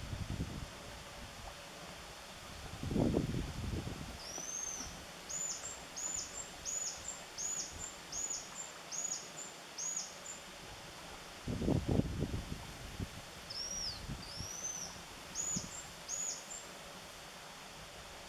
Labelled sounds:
Slaty-backed Chat-Tyrant (Ochthoeca cinnamomeiventris)
- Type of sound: call